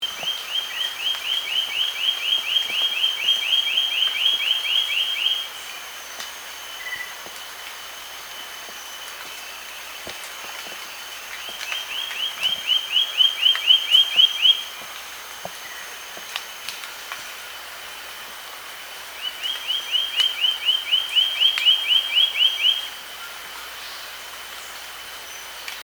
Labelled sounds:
Grey-chested Greenlet (Hylophilus semicinereus)
- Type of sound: song
- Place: Cristalino Jungle Lodge, Alta Floresta, Mato Grosso, Brazil
- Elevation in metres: 260
- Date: 2018-09-28 07:30